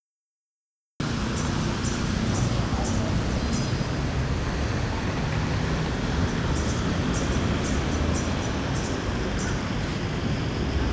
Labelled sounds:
Sparkling Violetear (Colibri coruscans)
- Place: Barrio La Estrella, Manizales, Caldas, Colombia
- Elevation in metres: 2200
- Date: 2023-11-04 11:37
- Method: in the hand